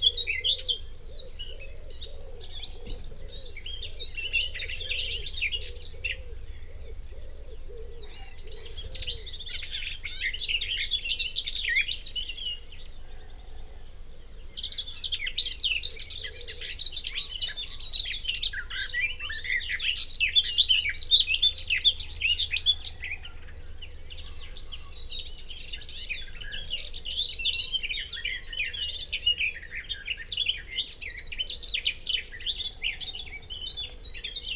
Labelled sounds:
Garden Warbler (Sylvia borin)
- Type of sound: song